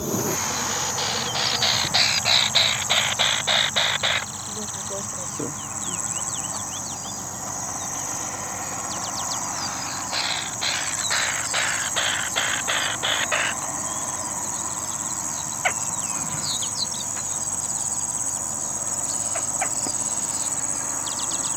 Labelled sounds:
Black Rail (Laterallus jamaicensis)
- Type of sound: call, song
- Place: Bragança, Para, Brazil
- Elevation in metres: 10
- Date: 2023-07-01 06:30